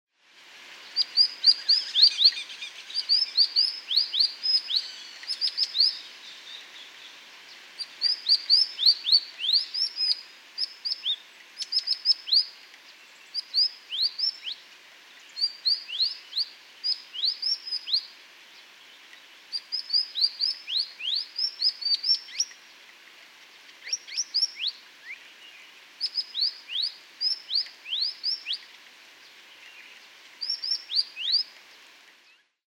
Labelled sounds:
Scarlet Minivet (Pericrocotus speciosus)
- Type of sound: song
- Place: Kunkuli, Kedarnath NP, Uttarakhand, India
- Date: 2019-04-17 10:30
- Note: Female voice